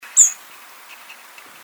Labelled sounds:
Olive-backed Pipit (Anthus hodgsoni)
- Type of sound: call
- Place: Voorhaven, Zeebrugge, West-Vlaanderen, Belgium
- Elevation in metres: 0
- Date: 2013-10-12